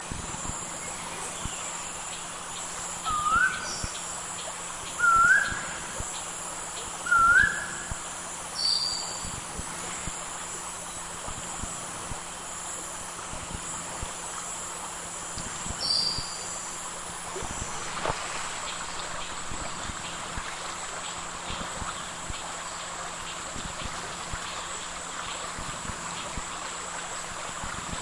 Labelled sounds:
Pacific Koel (Eudynamys orientalis)
- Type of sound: call
- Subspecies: cyanocephalus
- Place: Dabra, Southern Mamberamo basin, Papua, Indonesia
- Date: 2000-09-06 16:00